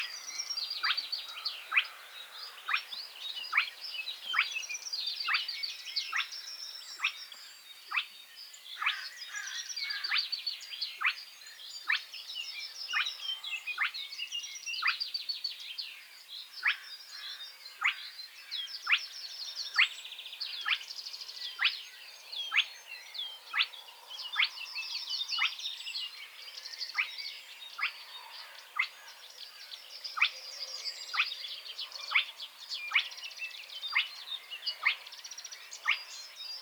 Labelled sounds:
Spotted Crake (Porzana porzana)
- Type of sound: song
- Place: Egelsee near Hofstetten, Landsberg/L., Oberbayern, Bayern, Germany
- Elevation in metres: 650
- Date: 2010-06-23 05:12
- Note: this Spotted Crake sang in the marshy area behind the pond where muddy water stays between willow-bushes